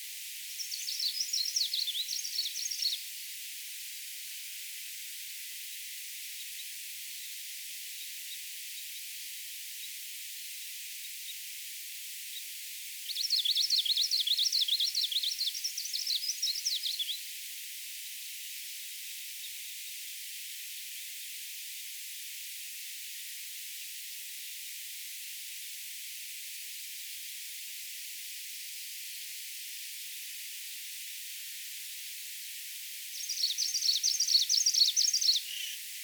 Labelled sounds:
Two-barred Warbler (Phylloscopus plumbeitarsus)
- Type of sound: song
- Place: Baikal Ringing Station, Tankhoy, Irkutsk, Russian Federation
- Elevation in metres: 440
- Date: 2018-06-09 07:45